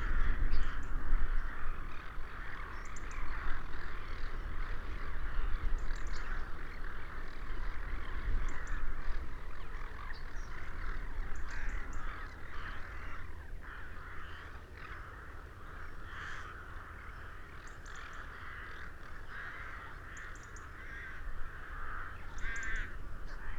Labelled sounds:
Rook (Corvus frugilegus)